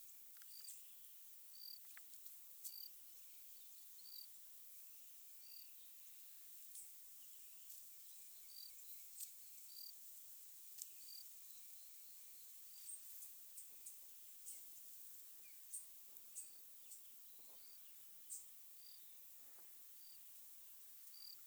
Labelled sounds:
Gryllus assimilis
- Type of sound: calling song
- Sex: male
- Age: adult
- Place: Lesser Antilles: Bonaire, Kralendijk, Kaya Finlandia, Plaza Beach Resort, Netherlands
- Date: 2022-11-20 08:11